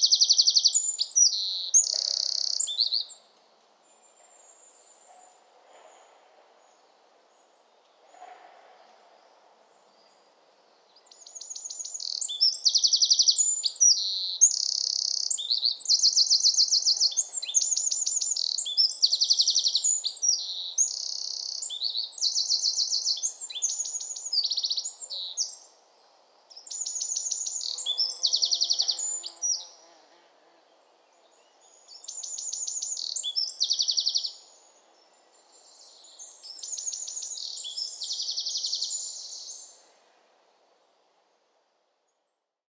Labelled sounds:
Eurasian Wren (Troglodytes troglodytes)
- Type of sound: song